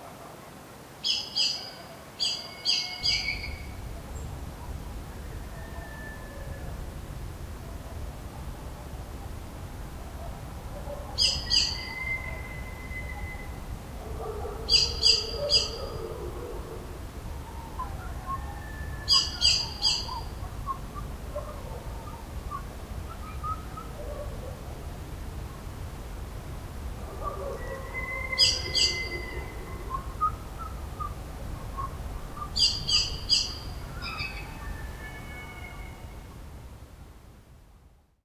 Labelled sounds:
Common Blackbird (Turdus merula)
- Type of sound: alarm call